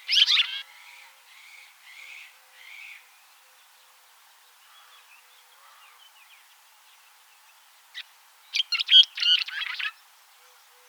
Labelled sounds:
Red-rumped Swallow (Cecropis daurica)
- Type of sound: song